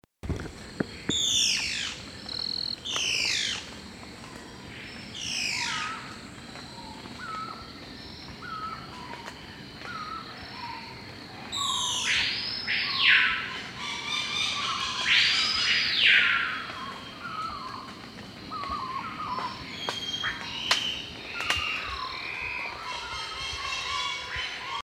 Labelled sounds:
Black-spotted Bare-eye (Phlegopsis nigromaculata)
- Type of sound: call, song
- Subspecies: bowmani
- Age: adult
- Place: Parauapebas, Pará, Brazil
- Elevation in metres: 500
- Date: 2020-10-15 06:30